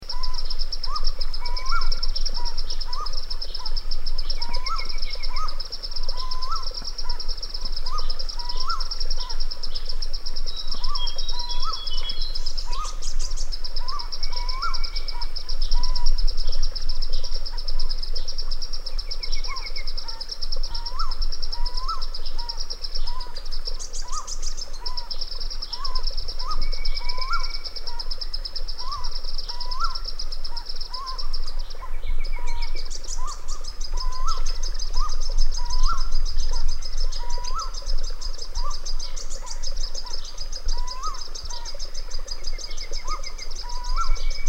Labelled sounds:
Striated Laughingthrush (Grammatoptila striata)
- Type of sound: song
- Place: Eaglenest Wildlife Sanctuary, Arunachal Pradesh, India
- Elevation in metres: 2150
- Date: 2011-04-16 15:00